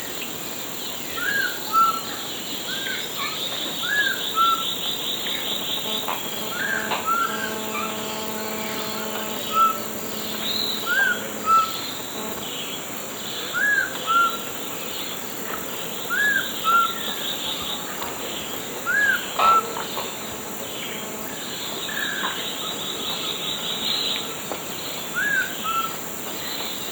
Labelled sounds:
Large-headed Flatbill (Ramphotrigon megacephalum)
- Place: Jardín Botánico del Magdalena, La Dorada, Caldas, Colombia
- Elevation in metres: 170
- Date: 2023-07-05 06:05
- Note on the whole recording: First records for the mid Magdalena valley in Colombia, and first trans-Andean records in 70 years